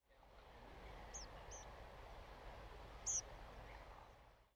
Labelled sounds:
Tree Pipit (Anthus trivialis)
- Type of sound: call
- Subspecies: trivialis
- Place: Ottenby, Öland, Sweden
- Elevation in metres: 0
- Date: 2023-09-10 10:00